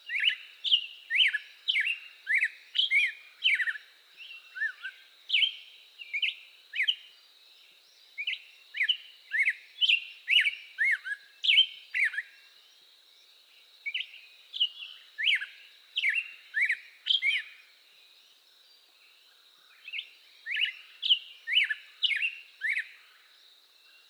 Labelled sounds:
Black-headed Grosbeak (Pheucticus melanocephalus)
- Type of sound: song